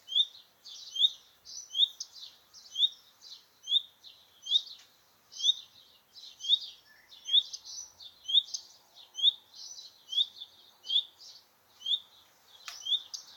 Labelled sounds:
Common Redstart (Phoenicurus phoenicurus)
- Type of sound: alarm call, call
- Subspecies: phoenicurus
- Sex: male
- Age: adult
- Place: Basel, Basel-Stadt, Basel-Stadt, Switzerland
- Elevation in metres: 260
- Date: 2023-06-01 08:30
- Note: calling near the nest